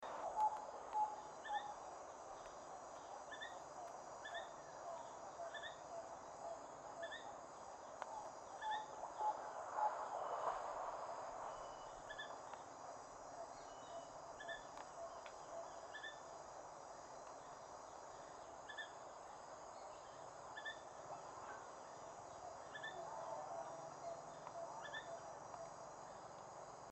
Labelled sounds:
White-lored Antpitta (Hylopezus fulviventris)
- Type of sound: song
- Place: Humedal La Esperanza, Zabaleta (Caquetá), Colombia
- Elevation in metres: 240
- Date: 2019-07-26 16:30
- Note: Inside bushes close to wetlands